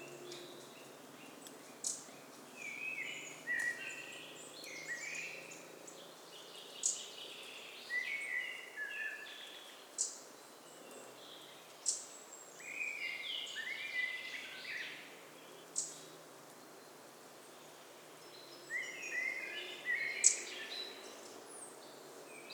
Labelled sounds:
Eurasian Wren (Troglodytes troglodytes)
- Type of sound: call